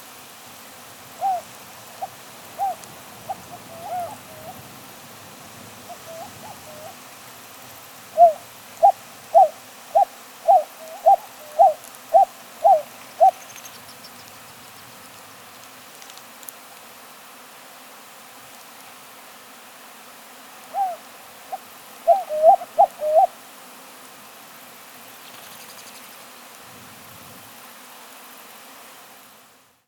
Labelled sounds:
Bar-shouldered Dove (Geopelia humeralis)
- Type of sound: call